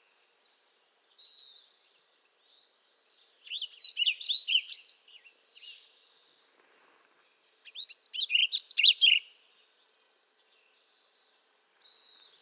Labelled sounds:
Warbling Vireo (Vireo gilvus)
- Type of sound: song